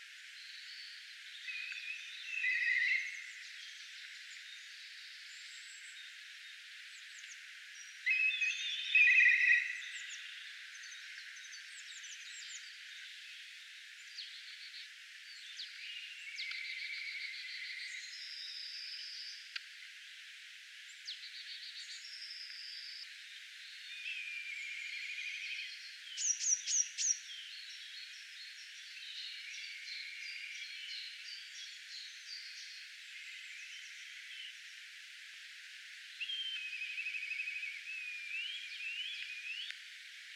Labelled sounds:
Black Kite (Milvus migrans)
- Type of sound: flight call
- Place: Latrille, Pyrénées-Atlantiques, Aquitaine, France
- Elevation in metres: 200
- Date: 2023-03-27 12:00